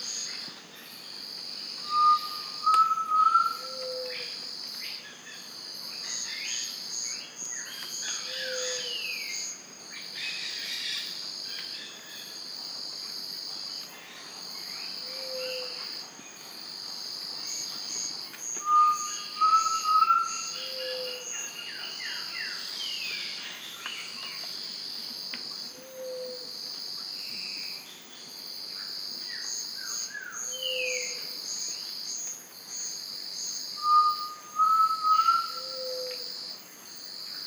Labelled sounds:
Undulated Tinamou (Crypturellus undulatus)
- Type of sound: song